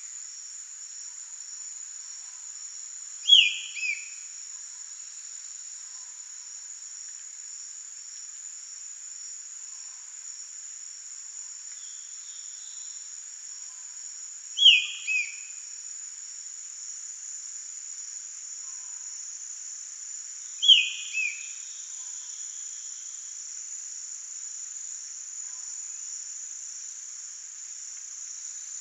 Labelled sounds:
Ringed Antpipit (Corythopis torquatus)
- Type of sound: song